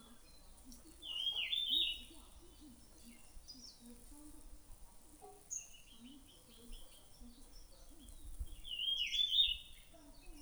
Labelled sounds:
Rusty-capped Fulvetta (Schoeniparus dubius)
- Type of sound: song
- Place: Bao Shan Shi, Yun Nan Sheng, China
- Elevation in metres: 1600
- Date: 2023-01-28 09:25